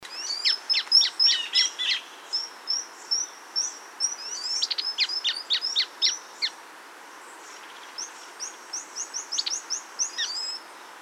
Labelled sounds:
White-throated Tyrannulet (Mecocerculus leucophrys)
- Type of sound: dawn song
- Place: Wayqecha Research Station, Manu Road, Peru
- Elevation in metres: 2900
- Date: 2018-05-22 05:55
- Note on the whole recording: Unknown singing from roadside brush. The closest I come to is that this could possibly be Rufous-breasted Chat-Tyrant, but it does not appear to be a good match against other dawn songs of that species on XC, which do not show a lot of variability. Resolved by Dan Lane